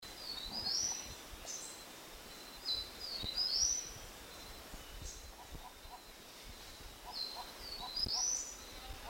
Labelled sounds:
Cabanis's Wren (Cantorchilus modestus)
- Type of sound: call
- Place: Rancherías, Chinandega, Nicaragua
- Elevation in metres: 700
- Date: 2015-08-18 09:00